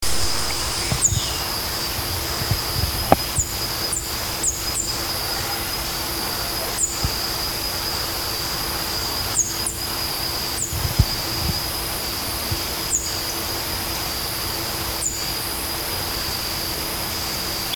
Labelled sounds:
Blue-browed Tanager (Tangara cyanotis)
- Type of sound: song
- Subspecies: lutleyi
- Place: Chinapintza, Cordillera del Condor, Zamora-Chinchipe, Ecuador
- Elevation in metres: 1650
- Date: 2007-05-31 12:30